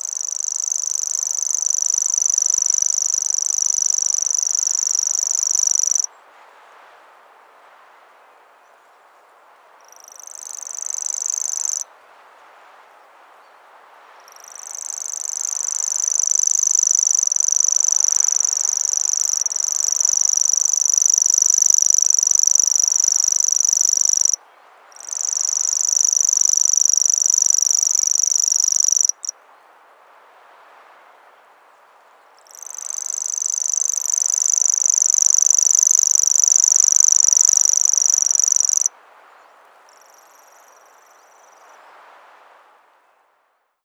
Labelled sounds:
Common Grasshopper Warbler (Locustella naevia)
- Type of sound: song